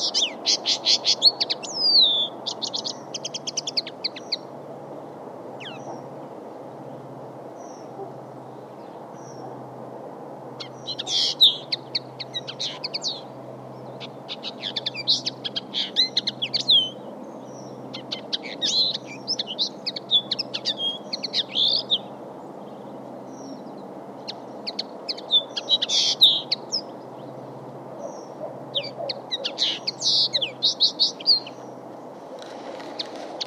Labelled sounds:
Common Linnet (Linaria cannabina)